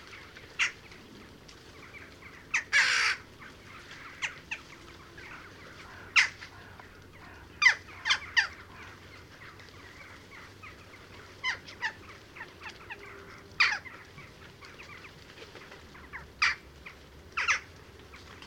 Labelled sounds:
Western Jackdaw (Coloeus monedula)
- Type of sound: call